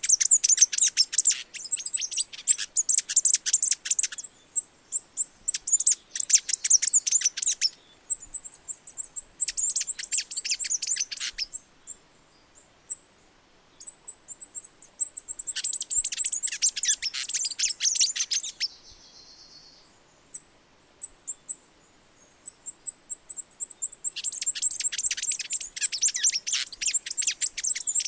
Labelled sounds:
Black-headed Hemispingus (Pseudospingus verticalis)
- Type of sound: song